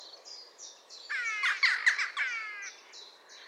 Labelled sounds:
Western Jackdaw (Coloeus monedula)
- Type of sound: call
- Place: Hensies, Hainaut, Wallonie, Belgium
- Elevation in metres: 20
- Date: 2021-03-07 09:55